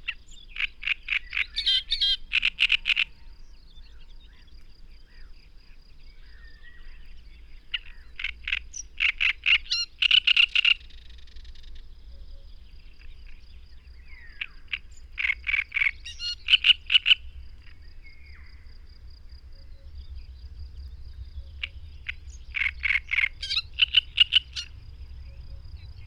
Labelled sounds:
Great Reed Warbler (Acrocephalus arundinaceus)
- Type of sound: song